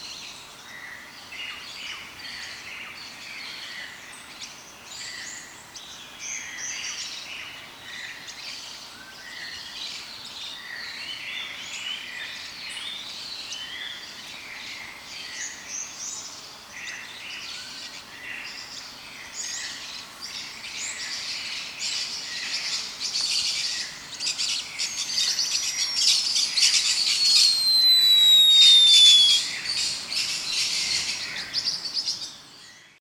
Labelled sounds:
Sharpbill (Oxyruncus cristatus)
- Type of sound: song